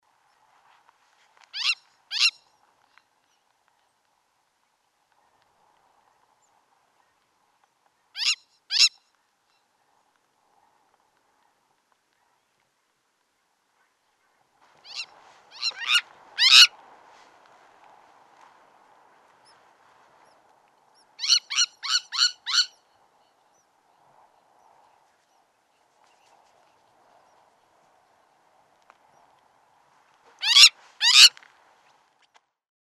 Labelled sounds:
Spot-breasted Lapwing (Vanellus melanocephalus)
- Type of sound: call
- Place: Sanetti Plateau, Bale mountains, Ethiopia
- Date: 2015-12-10 15:00